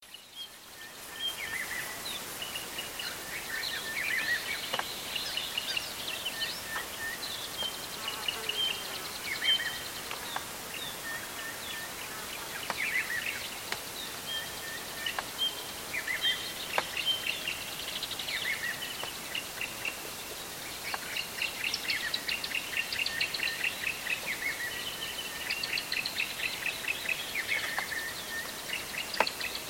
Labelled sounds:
Cape Batis (Batis capensis)
- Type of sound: call
- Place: Graaff-Reinet, Western District, Eastern Cape, South Africa
- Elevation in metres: 950
- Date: 2019-03-01 08:00